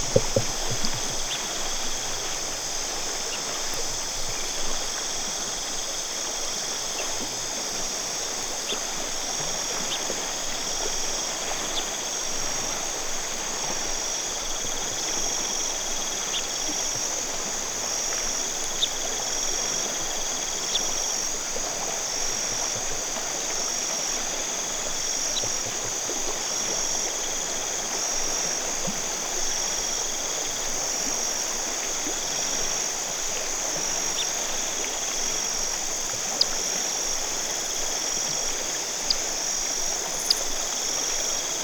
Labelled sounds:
Ladder-tailed Nightjar (Hydropsalis climacocerca)
- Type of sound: call, song
- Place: Finca San Jorge, Morelia/Caquetá, Colombia
- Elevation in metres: 240
- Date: 2023-08-26 20:00